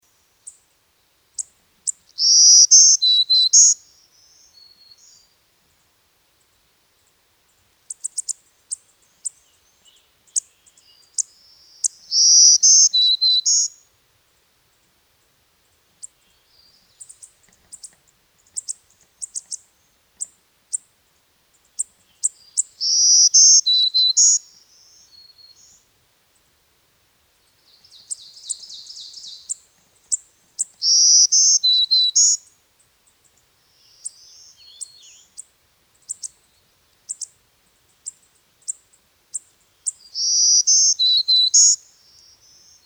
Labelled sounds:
Black-throated Green Warbler (Setophaga virens)
- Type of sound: call, song
- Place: Fayette Co., West Virginia, United States
- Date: 2010-05-06 08:00
- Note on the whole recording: calls and 'type B' song